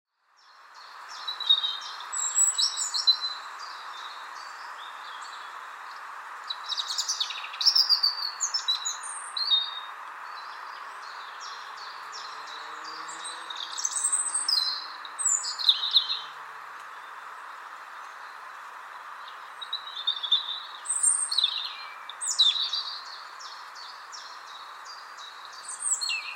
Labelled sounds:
European Robin (Erithacus rubecula)
- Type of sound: song
- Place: Dommelplantsoen, Eindhoven, Noord-Brabant, Netherlands
- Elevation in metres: 20
- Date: 2020-03-14 11:04